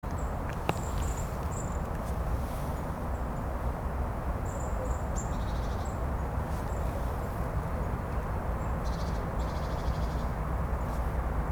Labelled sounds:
Eurasian Nuthatch (Sitta europaea)
- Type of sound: call
- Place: Cheboksary, gorod Cheboksary, Chuvashia, Russian Federation
- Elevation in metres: 160
- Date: 2013-11-03 10:00